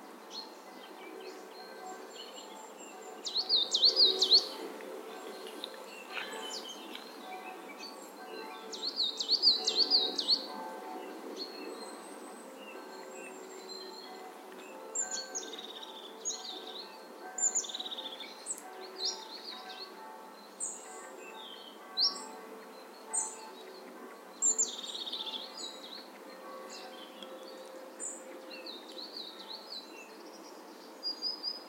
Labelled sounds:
Coal Tit (Periparus ater)
- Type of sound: song